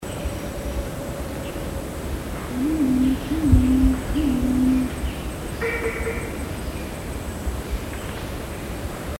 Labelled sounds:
Chestnut-bellied Imperial Pigeon (Ducula brenchleyi)
- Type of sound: song
- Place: Tawaitara 3 km E Kirakira, Makira, Solomon Islands
- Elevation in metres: 20
- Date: 2006-11-24 16:50